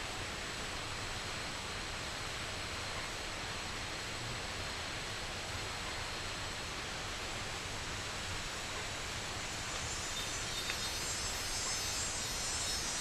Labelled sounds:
Pompadour Cotinga (Xipholena punicea)